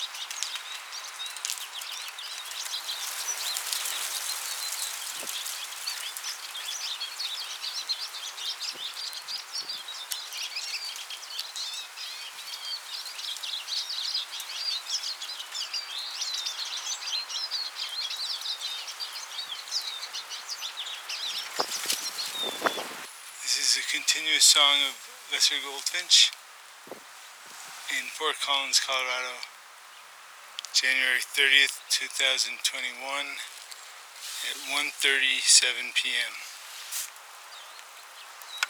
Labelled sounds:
Lesser Goldfinch (Spinus psaltria)
- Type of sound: subsong